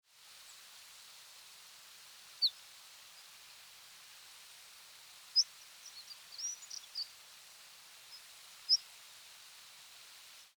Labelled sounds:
Ortolan Bunting (Emberiza hortulana)
- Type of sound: call
- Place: El Barco de Ávila - Piedrahíta (Alto Tormes y Valle del Corneja) (near Hoyos del Espino), Ávila, Castilla y León, Spain
- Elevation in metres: 1600
- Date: 2017-05-01 09:00